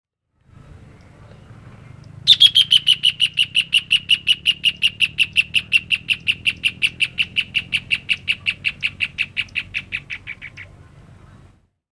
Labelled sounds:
Pale-legged Hornero (Furnarius leucopus)
- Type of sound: song
- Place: riacho do olho dágua mago-Pão de Açúcar-Alagoas-Brasil, Brazil
- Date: 2012-03-10
- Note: Gravado no riacho do olho dágua mago(terreno do finado Dr. Átila .Pão de Açúcar-Alagoas-Brasil